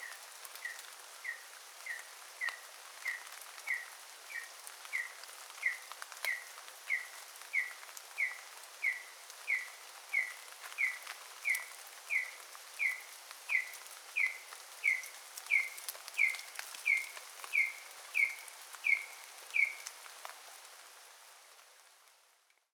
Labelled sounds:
Chestnut-headed Partridge (Arborophila cambodiana)
- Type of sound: song
- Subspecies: cambodiana
- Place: Bokor National Park, road up to top, Kampot Province, Cambodia
- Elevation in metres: 750
- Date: 2022-10-01 09:30